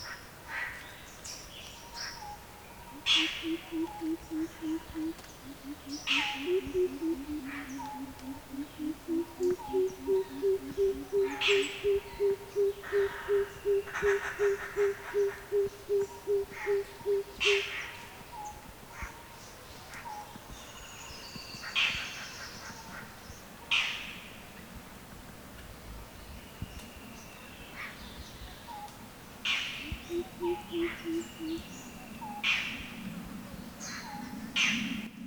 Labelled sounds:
Indochinese Roller (Coracias affinis)
- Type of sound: call